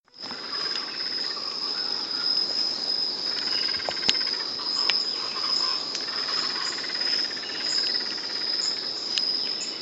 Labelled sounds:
Dusky Spinetail (Synallaxis moesta)
- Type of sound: call
- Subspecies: moesta
- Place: Santa María, Boyacá, Colombia
- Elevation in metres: 850
- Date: 2016-06-22 16:00